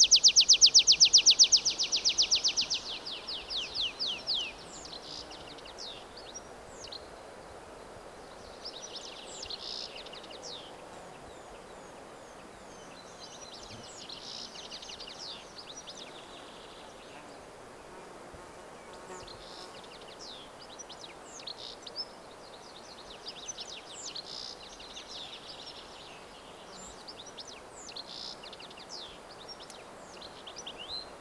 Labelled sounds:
Tree Pipit (Anthus trivialis)
- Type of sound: song